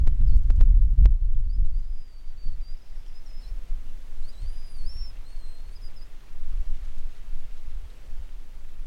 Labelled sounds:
White-naped Xenopsaris (Xenopsaris albinucha)
- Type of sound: song
- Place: Guyana 1.5 km South of Bina Hill, Annai, Guyana
- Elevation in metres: 100
- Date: 2010-03-19 10:45